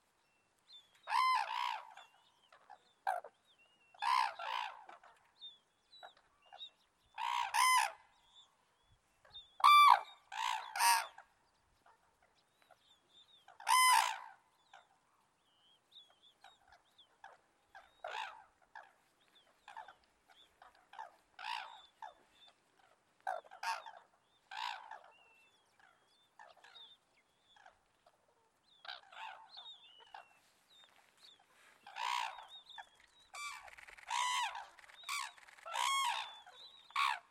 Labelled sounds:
Red-crowned Crane (Grus japonensis)
- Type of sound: alarm call, call, flight call
- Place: Kushiro, Japan
- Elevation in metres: 40
- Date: 2015-01-20 14:00
- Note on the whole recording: Group calling from ground and eventually taking off